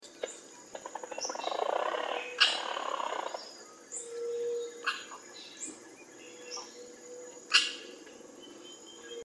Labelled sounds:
Blue-throated Piping Guan (Pipile cumanensis)
- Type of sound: wing rattle
- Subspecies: grayi
- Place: RN Chuchini, Beni Department, Bolivia
- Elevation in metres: 150
- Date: 2021-11-10 06:38